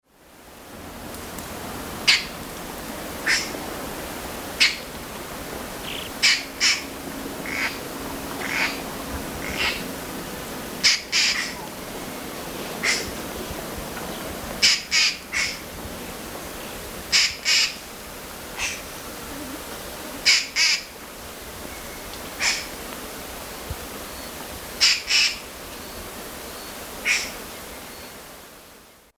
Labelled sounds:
Fasciated Wren (Campylorhynchus fasciatus)
- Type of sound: call, calls
- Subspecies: pallescens
- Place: Loja: 1 km N of Sabiango, Ecuador
- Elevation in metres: 850